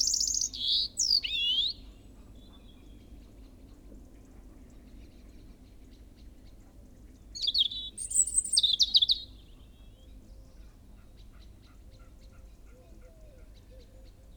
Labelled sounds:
European Robin (Erithacus rubecula)
- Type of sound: song